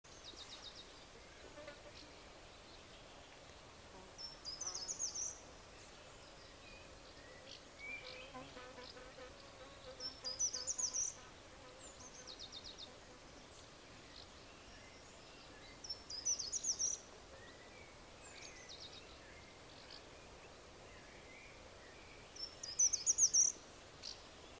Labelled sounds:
Short-toed Treecreeper (Certhia brachydactyla)
- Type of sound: song
- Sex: male
- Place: río guadalmellato, córdoba, andalucía, Spain
- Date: 2017-04-06
- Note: Grabado en una zona forestal escarpada que rodea un río, la cual está arbolada de manchas de encina, pino y eucalipto